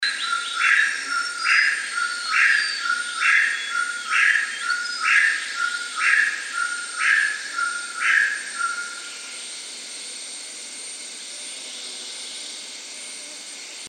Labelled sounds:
Crimson-headed Partridge (Haematortyx sanguiniceps)
- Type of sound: song
- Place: Bakalalan-Bario Rd, Sarawak, Indonesia
- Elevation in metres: 1200
- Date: 2014-04-15 13:38
- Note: [The initial notes missing]